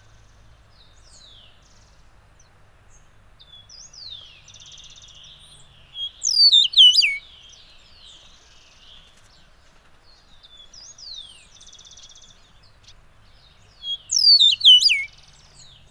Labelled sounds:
Eastern Meadowlark (Sturnella magna)
- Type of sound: song